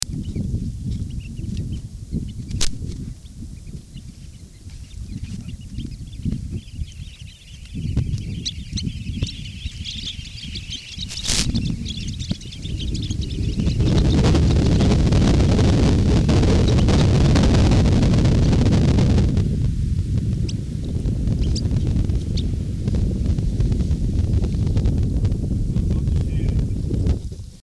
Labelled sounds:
Sanderling (Calidris alba)
- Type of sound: flight call
- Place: Ponta da Massambaba, Arraial do Cabo, Rio de Janeiro, Brazil
- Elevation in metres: 10
- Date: 2019-02-16 10:01